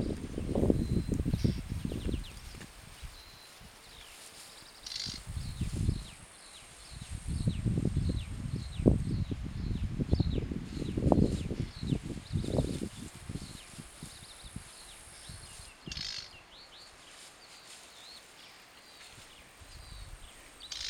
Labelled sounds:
Sedge Warbler (Acrocephalus schoenobaenus)
- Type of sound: call